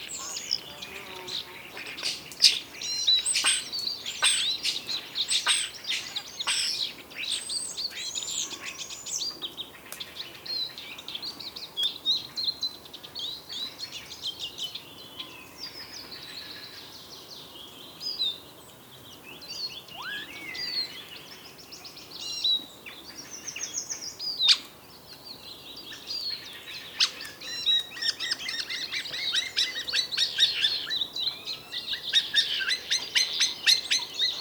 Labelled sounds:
Common Starling (Sturnus vulgaris)